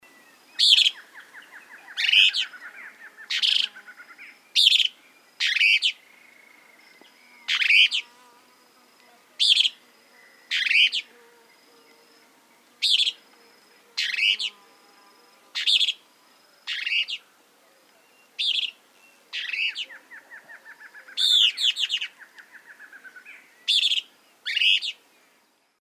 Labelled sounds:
Plain-crested Elaenia (Elaenia cristata)
- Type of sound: Dawn song
- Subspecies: cristata
- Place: Chapada dos Guimarães. Road to Água Fria., Brazil
- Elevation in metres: 400
- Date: 2000-08-30 05:50
- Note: Cerrado. Sound type ST1 at 0:02, 0:05, 0:07, 0:10 etc. ST2 at 0:00, 0:04, 0:09, 0:12 etc. ST4 at 0:21